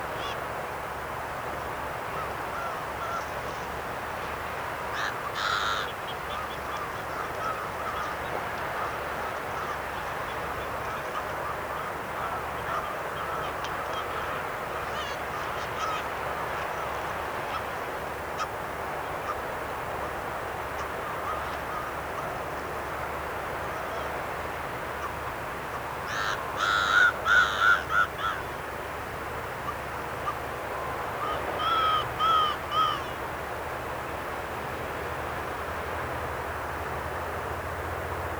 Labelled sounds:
Slender-billed Gull (Chroicocephalus genei)
- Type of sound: call, song
- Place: Arrondissement d'Arles (near Arles), Bouches-du-Rhone, Provence-Alpes-Côte d'Azur, France
- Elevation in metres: 0
- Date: 2022-04-06 06:00